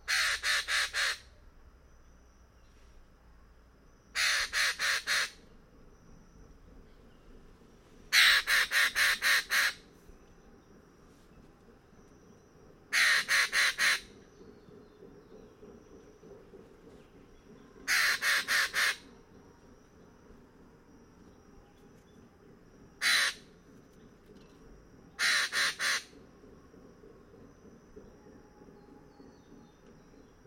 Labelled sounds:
Magnificent Bird-of-paradise (Diphyllodes magnificus)
- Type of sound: call